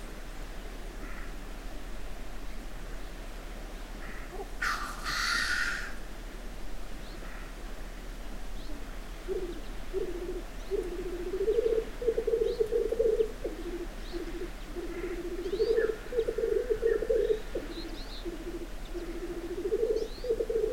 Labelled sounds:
Black Grouse (Lyrurus tetrix)